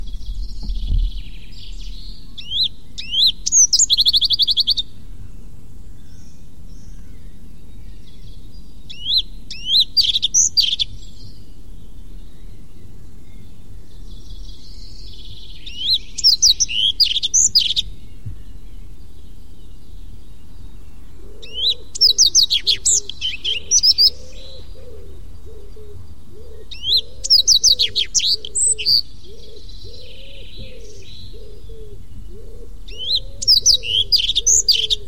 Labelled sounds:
Common Redstart (Phoenicurus phoenicurus)
- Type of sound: song
- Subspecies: phoenicurus
- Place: Plaine du Fort des Moulins, Foret de Fontainebleau (parcelle 385), Seine-et-Marne, Île-de-France, France
- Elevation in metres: 90
- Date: 1984-06-11 06:00
- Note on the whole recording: Same bird as XC442094. A very special singer, so its identity has been checked carefully. In all cases introduction is based on one or two Western Bonelli Warbler calls; the rest of the sentence is still composed of imitations : Blue Tit for the 1st phrase. Habitat : mature forest, mostly deciduous. Recorded with Uher tape recorder. Publications : CHARRON, F., COMOLET-TIRMAN, J., DEROUSSEN, F., PINEAU, O. & ROCHE, J-C (1987).- Les imitations dans les chants d'oiseaux (cassette audio). L'Oiseau Musicien, St Martin de Castillon, Vaucluse. COMOLET-TIRMAN, J. (1994). - Le chant imitatif du Rougequeue à front blanc (Phoenicurus phoenicurus) : une étude en forêt de Fontainebleau, Seine-et-Marne, France. Nos Oiseaux, 42(5) : 267-277